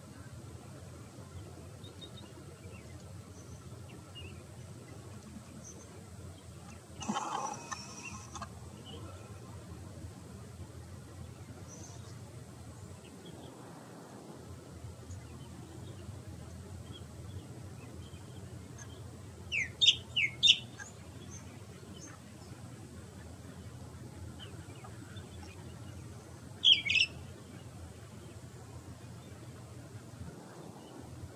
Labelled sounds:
Tropical Mockingbird (Mimus gilvus)
- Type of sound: song